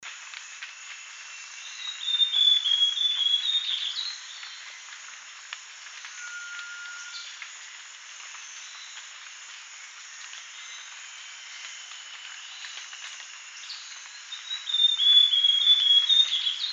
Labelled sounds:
Amazonian Grosbeak (Cyanoloxia rothschildii)
- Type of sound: song
- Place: Fred Pansa main camp, Sipaliwini, Suriname
- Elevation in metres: 70
- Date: 2019-07-27 06:47
- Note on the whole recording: Track edited for disturbing cicada sounds above 5 kHz